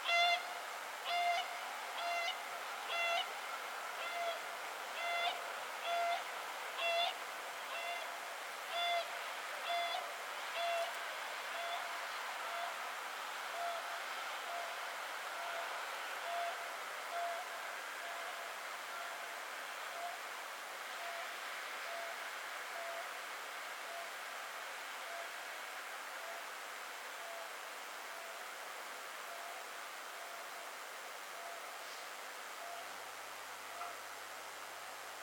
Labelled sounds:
Whooper Swan (Cygnus cygnus)